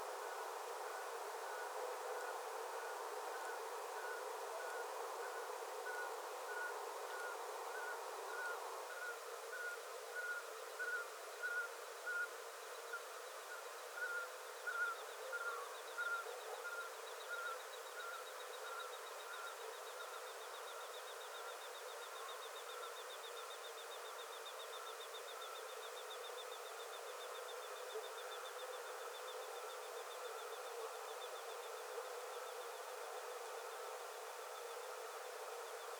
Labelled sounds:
Common Scoter (Melanitta nigra)
- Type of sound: nocturnal flight call
- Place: Belz, Morbihan, Bretagne, France
- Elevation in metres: 10
- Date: 2020-04-04 22:00